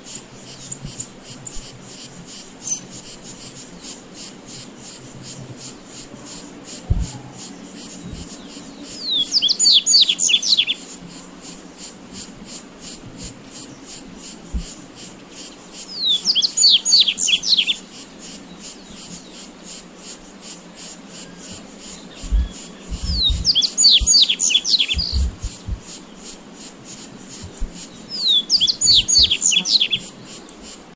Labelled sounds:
Double-collared Seedeater (Sporophila caerulescens)
- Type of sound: song